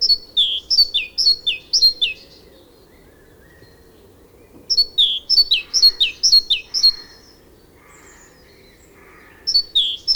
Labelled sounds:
Great Tit (Parus major)
- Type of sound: call, song
- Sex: male
- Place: Ryedale District (near West Lutton), North Yorkshire, England, United Kingdom
- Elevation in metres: 100
- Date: 2013-06-15 14:59
- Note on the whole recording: Great tit soundscape ... not filtered ... parabolic